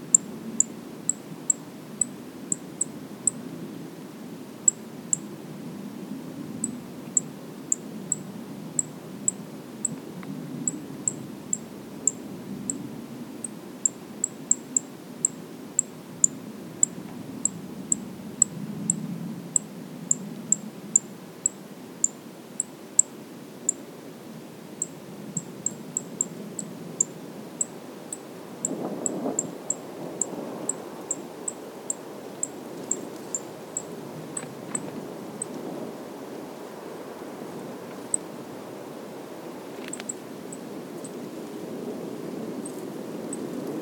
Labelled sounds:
Bell's Sparrow (Artemisiospiza belli)
- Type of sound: call